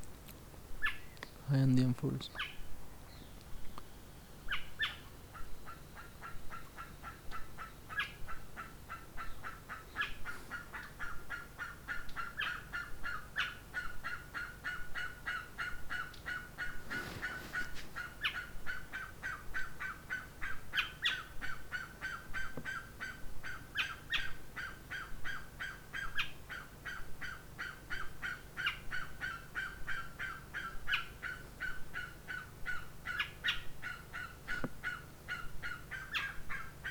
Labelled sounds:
Andean Guan (Penelope montagnii)